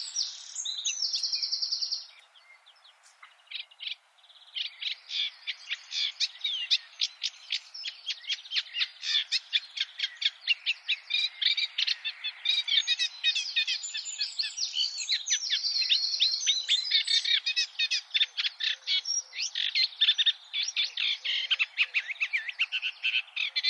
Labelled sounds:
Eurasian Reed Warbler (Acrocephalus scirpaceus)
- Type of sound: song